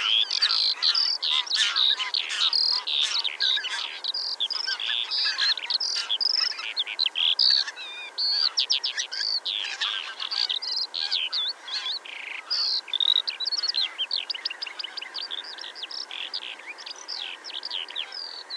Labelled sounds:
Eurasian Skylark (Alauda arvensis)
- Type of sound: song